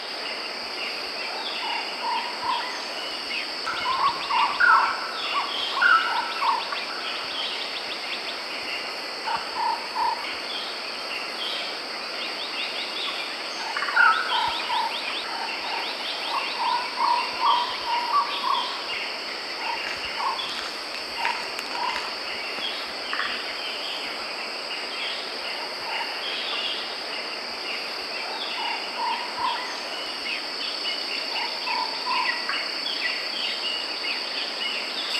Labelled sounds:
Chestnut-backed Owlet (Glaucidium castanotum)
- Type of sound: song
- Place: Thurusevana Road, Ratnapura, Sabaragamuwa Province, Sri Lanka
- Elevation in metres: 320
- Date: 2007-03-08 06:00
- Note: Two birds, at dawn, high up in trees above Koskulana river